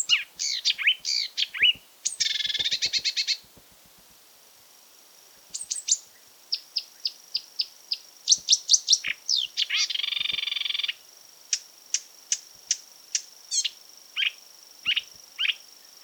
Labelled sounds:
Marsh Warbler (Acrocephalus palustris)
- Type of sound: song